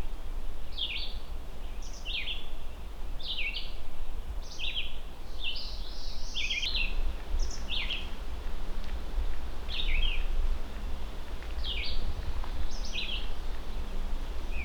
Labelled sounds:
Red-eyed Vireo (Vireo olivaceus)
- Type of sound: song